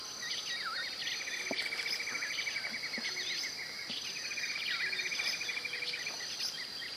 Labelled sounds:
Straight-billed Woodcreeper (Dendroplex picus)
- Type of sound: song
- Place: Condomínio Mansões do Araguaia - Nova Crixás, Goiás, Brazil
- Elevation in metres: 240
- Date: 2023-10-14 5:51